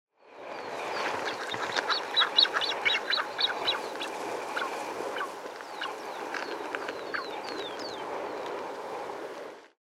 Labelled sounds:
Ashy-headed Goose (Chloephaga poliocephala)
- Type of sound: call